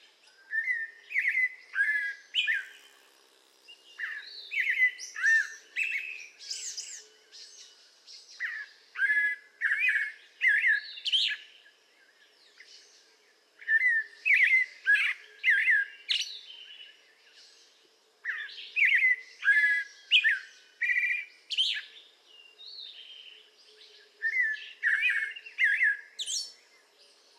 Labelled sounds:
Rufous-backed Thrush (Turdus rufopalliatus)
- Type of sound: song